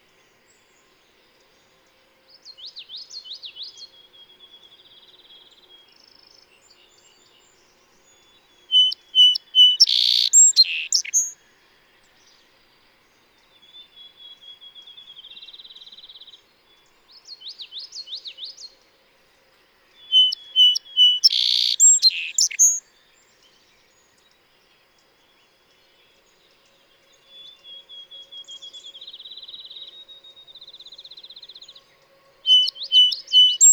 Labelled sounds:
Song Sparrow (Melospiza melodia)
- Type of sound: song